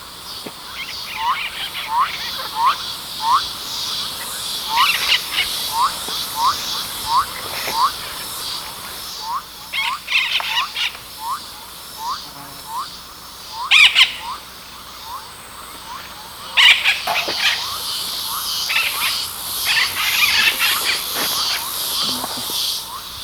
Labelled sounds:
Blue-crowned Parakeet (Thectocercus acuticaudatus)
- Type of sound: flight call
- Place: Caño Orosi, Finca Candalayes, Vereda Candalayes, Trinidad, Casanare, Colombia
- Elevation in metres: 180
- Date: 2012-07-12 12:30
- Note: Bosque galeria.Reference:OHMJPLEA636